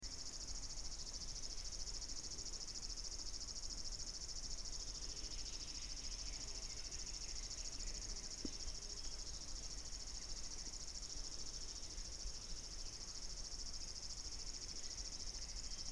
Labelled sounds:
River Warbler (Locustella fluviatilis)
- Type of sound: Song
- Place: Bialowieza Forest, Poland
- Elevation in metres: 100